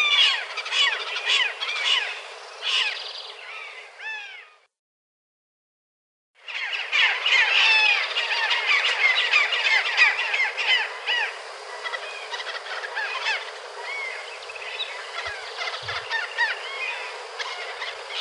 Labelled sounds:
Chimango Caracara (Milvago chimango)
- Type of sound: call